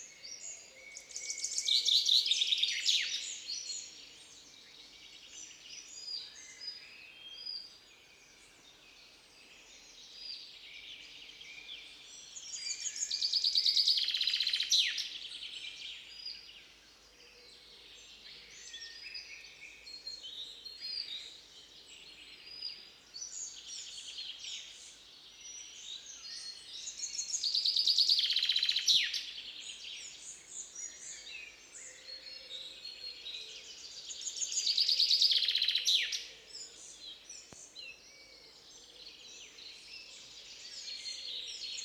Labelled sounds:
Common Chaffinch (Fringilla coelebs)
- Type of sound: song